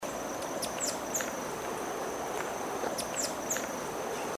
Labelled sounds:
Golden Tanager (Tangara arthus)
- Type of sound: call
- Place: Plan del Rio Tarqui, Colombia
- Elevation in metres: 1500
- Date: 2021-01-18 16:00